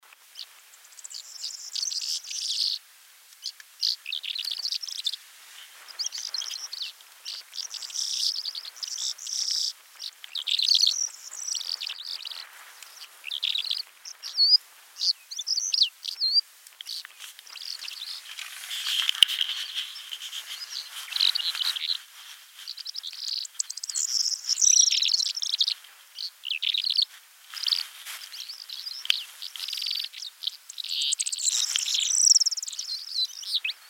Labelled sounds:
Calandra Lark (Melanocorypha calandra)
- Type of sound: imitation, song
- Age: adult
- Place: Tajo - Salor (near Talaván), Cáceres, Extremadura, Spain
- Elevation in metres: 360
- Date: 2022-04-03 14:12
- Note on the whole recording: especially in the last part doing many imitations of, for instance, barn swallow